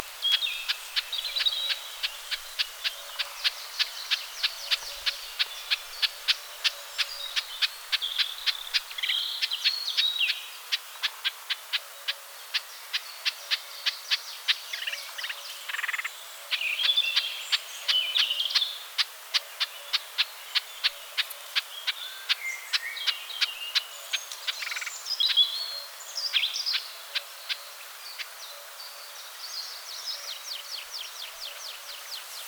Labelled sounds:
Garden Warbler (Sylvia borin)
- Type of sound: alarm call
- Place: Arrondissement de Châtellerault (near Chalais), Vienne, Nouvelle-Aquitaine, France
- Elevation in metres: 60
- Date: 2023-05-02 12:18